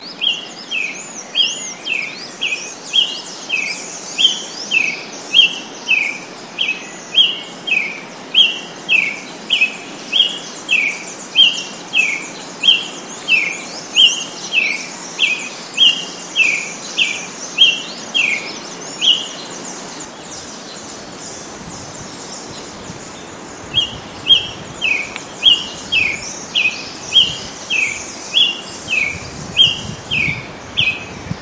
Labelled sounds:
Brazilian Tanager (Ramphocelus bresilia)
- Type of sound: song
- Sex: male
- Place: Comandatuba Island, Una, Bahia, Brazil
- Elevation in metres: 0
- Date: 2013-01-24 07:00
- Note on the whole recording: This species normally sings at sunrise and sunset